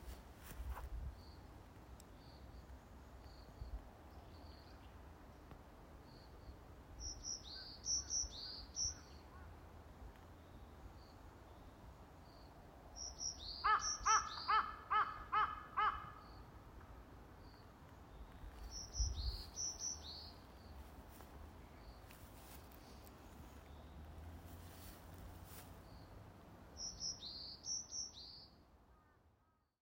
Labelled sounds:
Varied Tit (Sittiparus varius)
- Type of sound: song